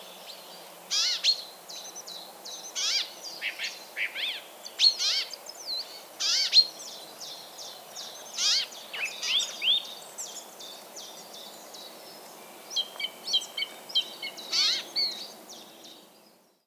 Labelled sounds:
Brambling (Fringilla montifringilla)
- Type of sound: call
- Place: Hütten, Horgen, Zürich, Switzerland
- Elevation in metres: 1200
- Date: 2021-03-31 10:00